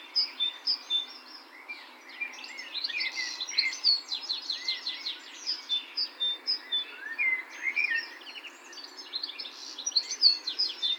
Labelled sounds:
European Goldfinch (Carduelis carduelis)